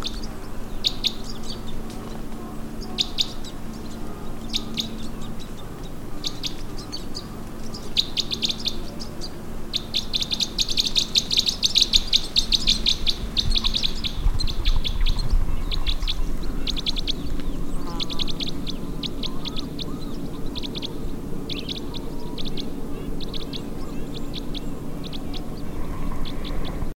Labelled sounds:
Red Crossbill (Loxia curvirostra)